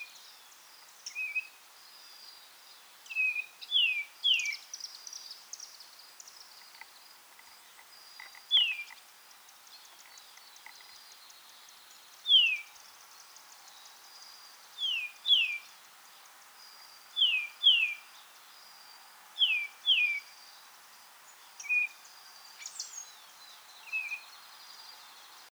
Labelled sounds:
Tufted Titmouse (Baeolophus bicolor)
- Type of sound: call